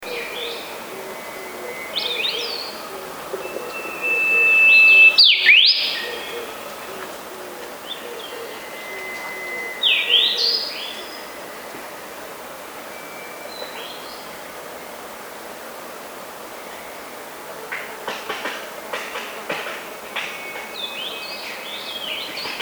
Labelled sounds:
Brown-flanked Bush Warbler (Horornis fortipes)
- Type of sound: song
- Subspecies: davidianus
- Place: Dongzhai Nature Reserve, Henan Province, China
- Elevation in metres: 180
- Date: 2019-05-23 07:15